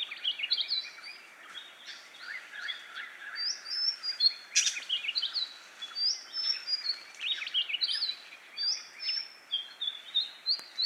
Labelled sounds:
Chestnut-rumped Heathwren (Hylacola pyrrhopygia)
- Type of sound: song